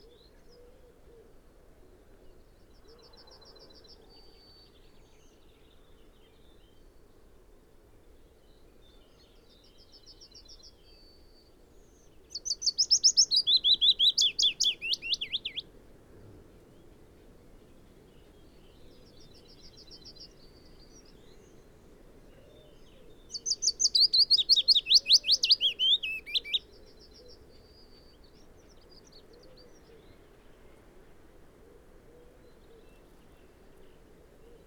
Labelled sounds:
Willow Warbler (Phylloscopus trochilus)
- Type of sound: song